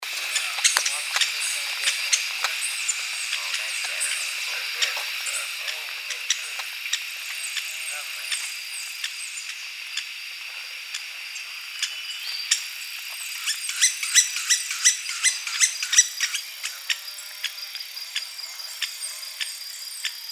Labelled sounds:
Smoky-brown Woodpecker (Leuconotopicus fumigatus)
- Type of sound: call
- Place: Afluente, San Martin, Peru
- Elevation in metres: 1400
- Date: 2013-06-29 08:30